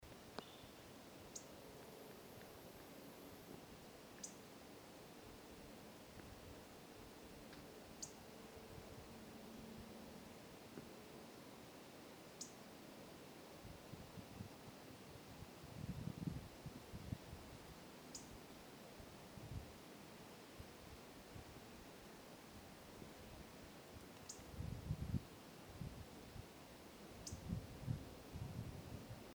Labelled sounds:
Indigo Bunting (Passerina cyanea)
- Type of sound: alarm call
- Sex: female
- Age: adult
- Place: Alto Barrantes, San Ramón, Provincia de Alajuela, Costa Rica
- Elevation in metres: 1200
- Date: 2020-03-19 14:30